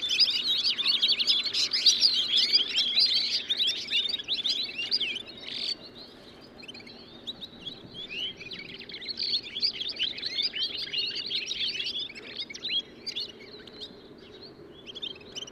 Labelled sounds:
Yemen Linnet (Linaria yemenensis)
- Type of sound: call